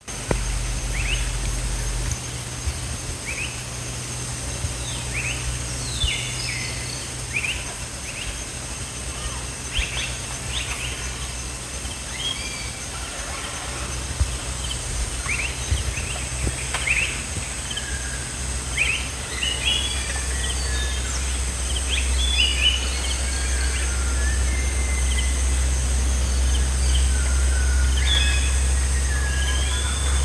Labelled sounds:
Yellow-browed Bulbul (Acritillas indica)
- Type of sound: call
- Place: Coimbatore, Tamil Nadu, India
- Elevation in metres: 750
- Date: 2019-07-27 18:30
- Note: Two birds vocalizing in a bamboo thicket (Yu Yureka2/RecForge II/Ocenaudio)